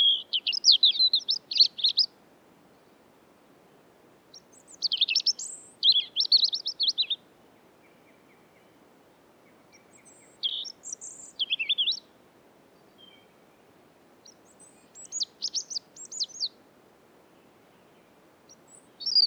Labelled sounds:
European Robin (Erithacus rubecula)
- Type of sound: song